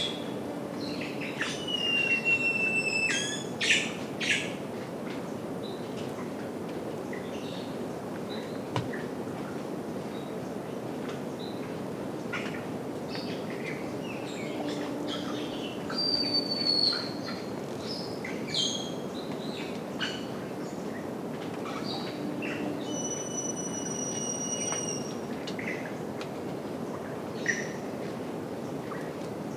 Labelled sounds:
Red-bellied Grackle (Hypopyrrhus pyrohypogaster)